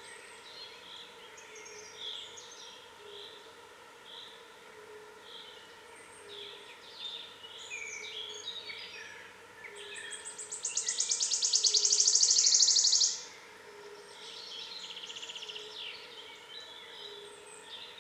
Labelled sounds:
Wood Warbler (Phylloscopus sibilatrix)
- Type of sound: song